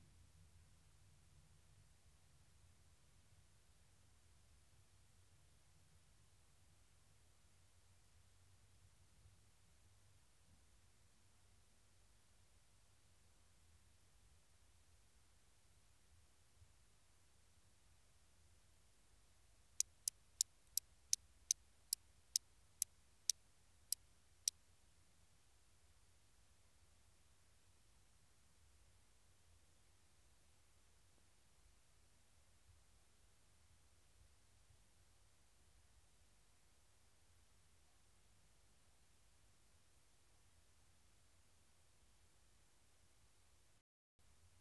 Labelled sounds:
Large Marsh Grasshopper (Stethophyma grossum)
- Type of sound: calling song